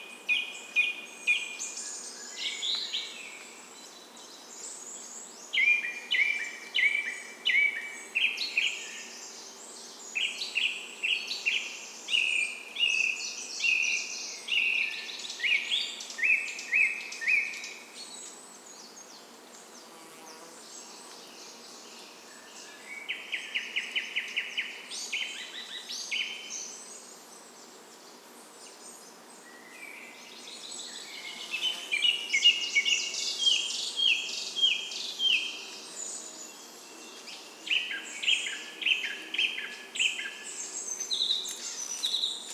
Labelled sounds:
Song Thrush (Turdus philomelos)
- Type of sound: song